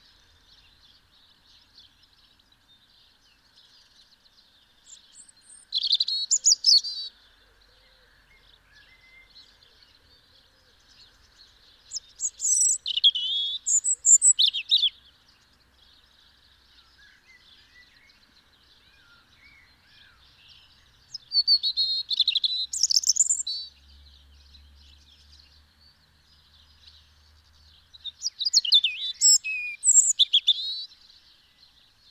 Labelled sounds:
European Robin (Erithacus rubecula)
- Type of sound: song